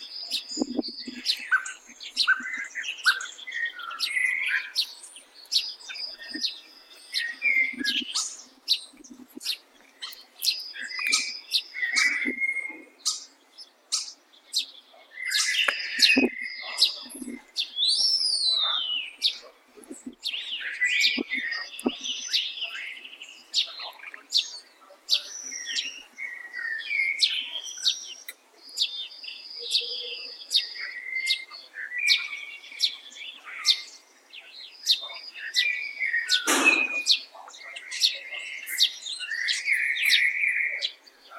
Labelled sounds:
Common Starling (Sturnus vulgaris)